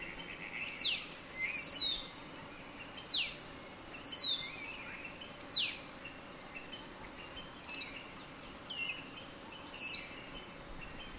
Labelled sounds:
Mountain Wagtail (Motacilla clara)
- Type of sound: song